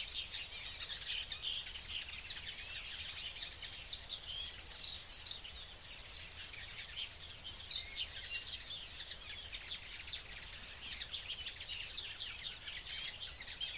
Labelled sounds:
Common Linnet (Linaria cannabina)